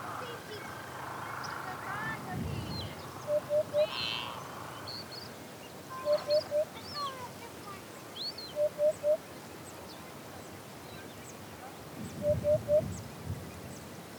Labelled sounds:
Eurasian Hoopoe (Upupa epops)
- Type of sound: flight call